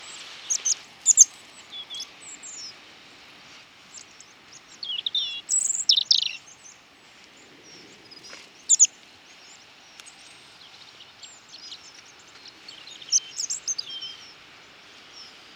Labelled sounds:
Buff-bellied Pipit (Anthus rubescens)
- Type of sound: flight call
- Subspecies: rubescens
- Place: Arrondissement de Quimper (near Île-de-Sein), Finistère, Bretagne, France
- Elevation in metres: 10
- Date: 2023-10-04 09:30